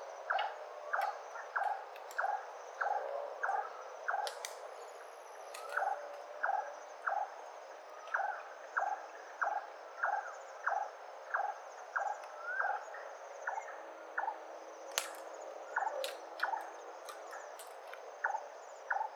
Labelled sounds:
Large-tailed Nightjar (Caprimulgus macrurus)
- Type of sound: song